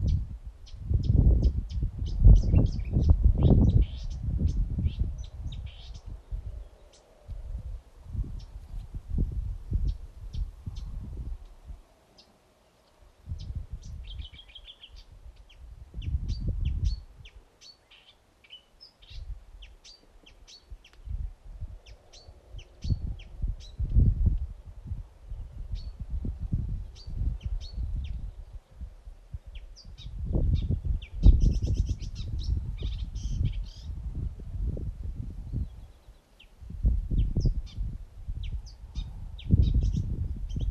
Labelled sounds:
Marsh Warbler (Acrocephalus palustris)
- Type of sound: song